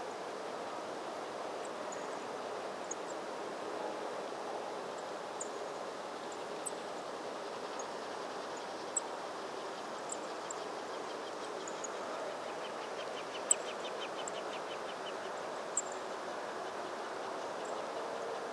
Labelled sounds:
Song Thrush (Turdus philomelos)
- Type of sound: nocturnal flight call